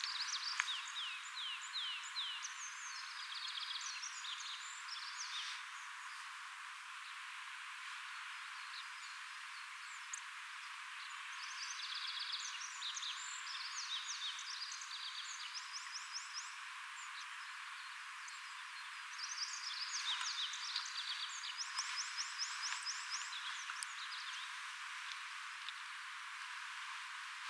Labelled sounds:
Olive-backed Pipit (Anthus hodgsoni)
- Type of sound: call
- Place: Baikal Ringing Station, Tankhoy, Irkutsk, Russian Federation
- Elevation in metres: 440
- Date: 2018-05-23 08:43